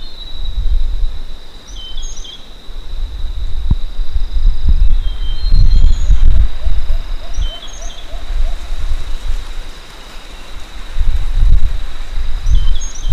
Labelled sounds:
Amboyna Cuckoo-Dove (Macropygia amboinensis)
- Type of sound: song